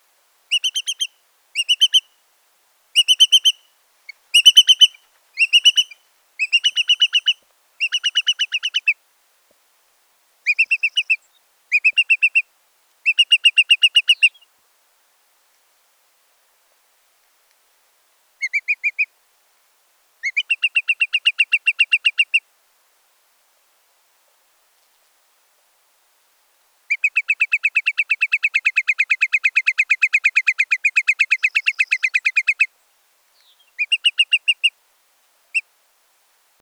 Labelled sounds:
Hudsonian Whimbrel (Numenius hudsonicus)
- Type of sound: song